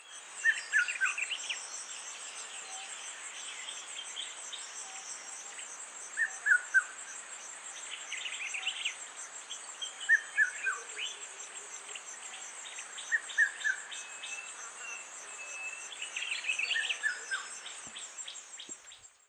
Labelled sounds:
Red-chested Cuckoo (Cuculus solitarius)
- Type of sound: song
- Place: Mpak, Ziguinchor, Casamance, Senegal
- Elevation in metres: 30
- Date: 2019-07-06 09:00